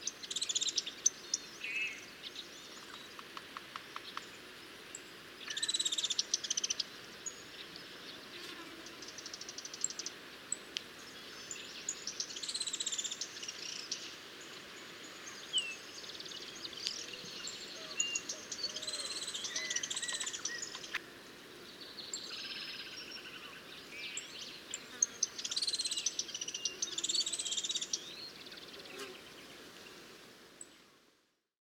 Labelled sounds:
White-crested Tyrannulet (Serpophaga subcristata)
- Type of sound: song